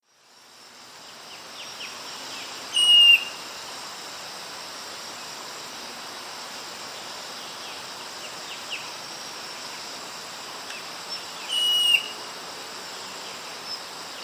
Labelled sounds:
Silver-breasted Broadbill (Serilophus lunatus)
- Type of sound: call
- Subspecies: rothschildi
- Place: Bentong (near Batang Kali), Pahang, Malaysia
- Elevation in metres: 950
- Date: 2019-03-02 16:30